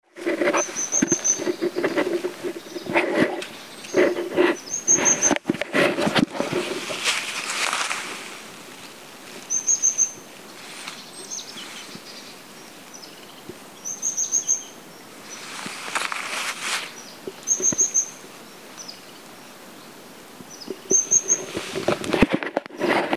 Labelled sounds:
European Crested Tit (Lophophanes cristatus)
- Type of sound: call
- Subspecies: weigoldi
- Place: Doñana, Andalusia, Spain
- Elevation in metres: 10
- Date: 2013-01-01 15:30